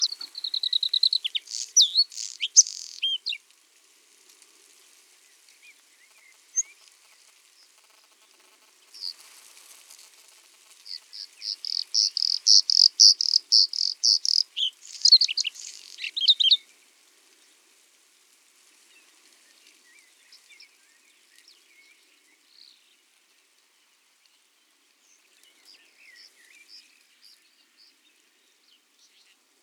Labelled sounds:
Bluethroat (Luscinia svecica)
- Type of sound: song
- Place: Les Fosses, Deux-Sèvres, Nouvelle-Aquitaine, France
- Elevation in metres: 60
- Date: 2019-05-05 09:00